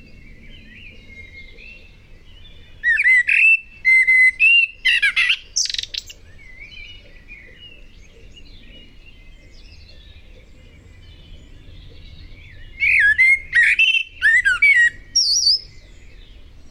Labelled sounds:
Common Blackbird (Turdus merula)
- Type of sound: song